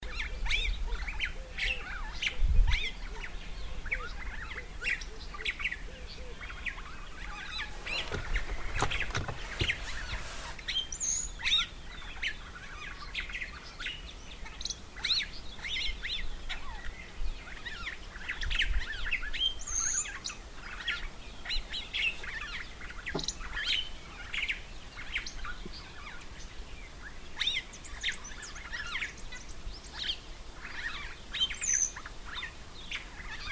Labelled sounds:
Cape Starling (Lamprotornis nitens)
- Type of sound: song
- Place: Graaff-Reinet, Western District, Eastern Cape, South Africa
- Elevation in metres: 1200
- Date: 2017-05-18 11:30